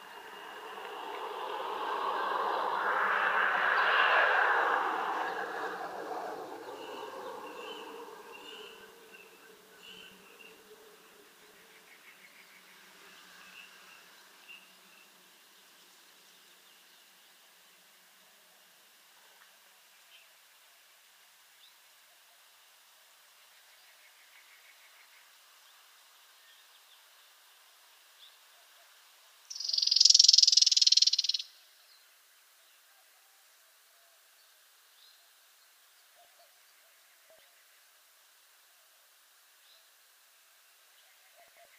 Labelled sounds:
Belding's Yellowthroat (Geothlypis beldingi)
- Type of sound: call